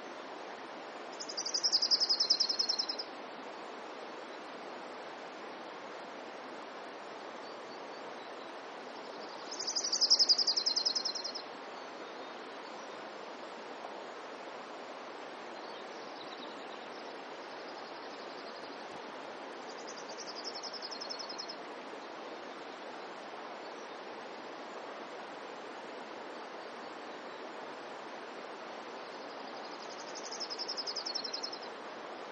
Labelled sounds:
Myrtle Warbler (Setophaga coronata)
- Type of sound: song